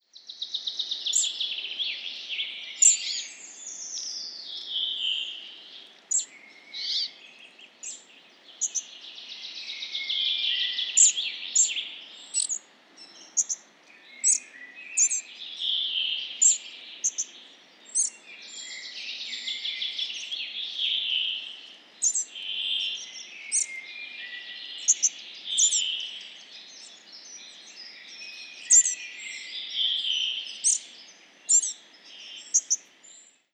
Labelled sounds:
Spotted Flycatcher (Muscicapa striata)
- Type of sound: call, song
- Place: Stora Tuvan, Umeå, Västerbottens län, Sweden
- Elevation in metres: 0
- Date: 2022-05-18 07:00